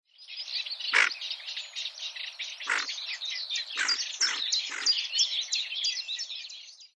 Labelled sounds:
Tufted Duck (Aythya fuligula)
- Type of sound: flight call
- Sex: female
- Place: k2p13, Meijendel, Wassenaar, ZH, Netherlands
- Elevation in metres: 5
- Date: 2011-05-25 05:30